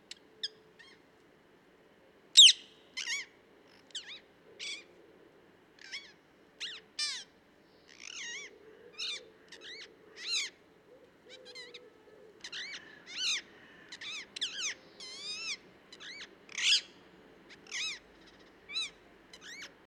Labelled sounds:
Rose-ringed Parakeet (Psittacula krameri)
- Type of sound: call